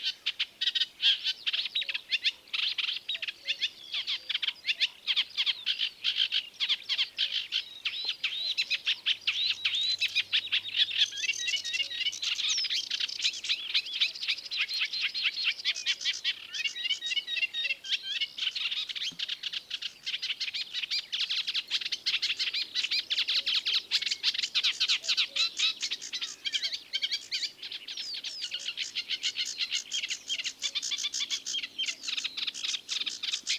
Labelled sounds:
Eurasian Reed Warbler (Acrocephalus scirpaceus)
- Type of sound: song